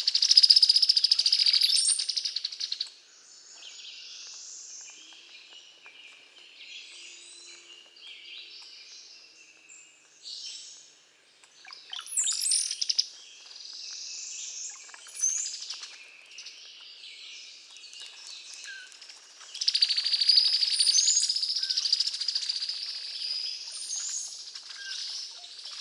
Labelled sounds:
Brown-headed Cowbird (Molothrus ater)